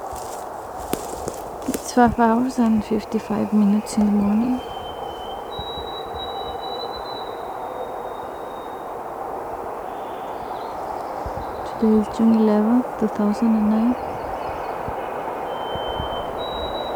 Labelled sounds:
White-throated Sparrow (Zonotrichia albicollis)